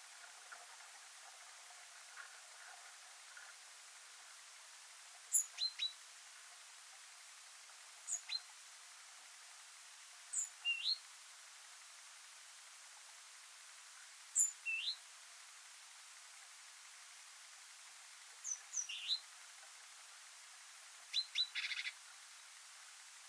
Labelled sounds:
Great Tit (Parus major)
- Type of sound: call